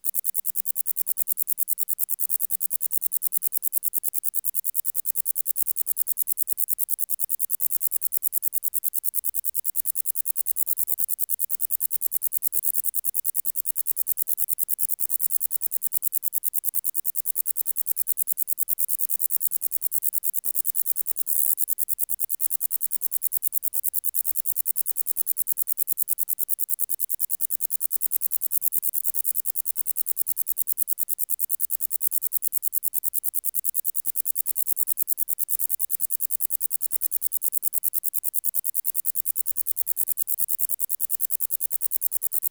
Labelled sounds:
Croatian Meadow Bush-cricket (Bicolorana kraussi)
- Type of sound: calling song